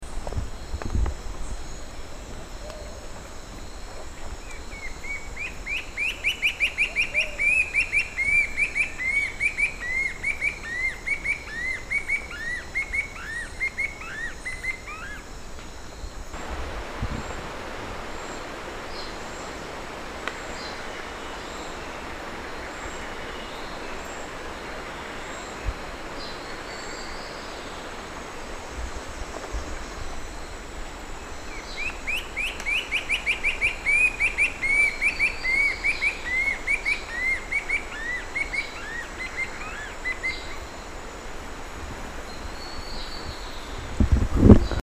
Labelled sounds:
Brown-banded Puffbird (Notharchus ordii)
- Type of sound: song
- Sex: male
- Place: Itaituba, Para, Brazil
- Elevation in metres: 160
- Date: 2013-08-21 10:30